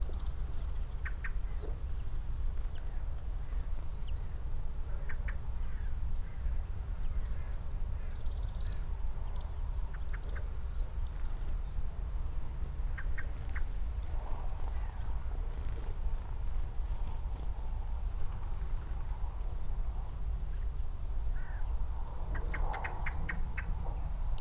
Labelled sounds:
Dunnock (Prunella modularis)
- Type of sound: call
- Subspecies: modularis
- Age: adult
- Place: Ryedale District, (near West Lutton), North Yorkshire, England, United Kingdom
- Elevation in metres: 90
- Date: 2019-11-26 09:25
- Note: Dunnock call ... not filtered ... SASS ... background noise